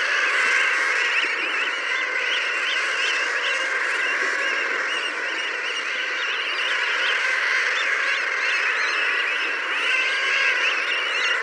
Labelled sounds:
Common Murre (Uria aalge)
- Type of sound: call